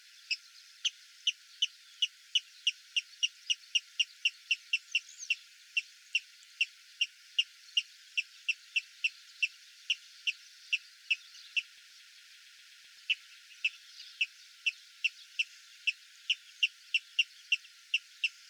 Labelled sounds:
Water Rail (Rallus aquaticus)
- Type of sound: call
- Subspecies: aquaticus
- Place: Umurbey Deltası, Lapseki, Çanakkale, Turkey
- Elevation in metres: 0
- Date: 2019-05-30 19:30